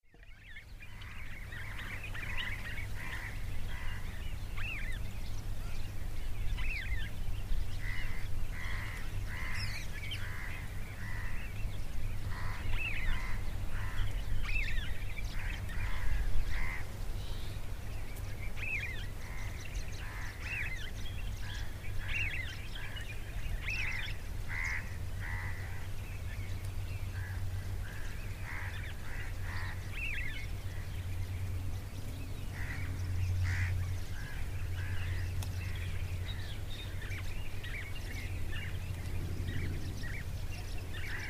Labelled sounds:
Grey Hypocolius (Hypocolius ampelinus)
- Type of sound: call
- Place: Lulu Island, Abu Dhabi, United Arab Emirates
- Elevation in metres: 0
- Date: 2014-12-02 08:00
- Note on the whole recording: Flock calling from crown of dense Ghaf tree - some very close but mostly hidden